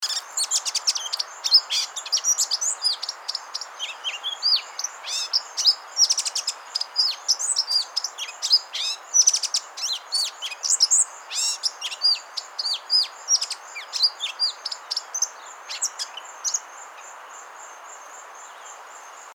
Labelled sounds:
Forest Double-collared Sunbird (Cinnyris fuelleborni)
- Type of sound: song
- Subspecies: fuelleborni
- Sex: male
- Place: Malawi - Luwawa Forest Lodge area, Mzimba, Northern Region, Malawi
- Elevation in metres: 1600
- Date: 2015-11-28 06:05